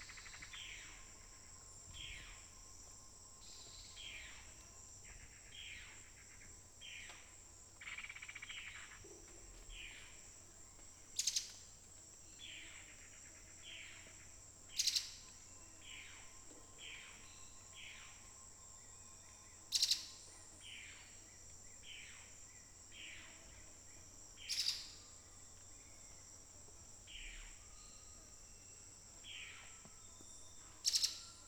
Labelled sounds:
Reddish-winged Bare-eye (Phlegopsis erythroptera)